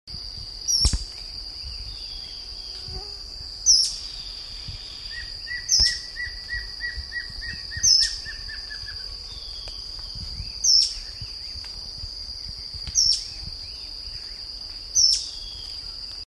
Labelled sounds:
Grey-bellied Spinetail (Synallaxis cinerascens)
- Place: PROCOSARA, PN San Rafael, Paraguay
- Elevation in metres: 200
- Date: 2007-01-29 07:40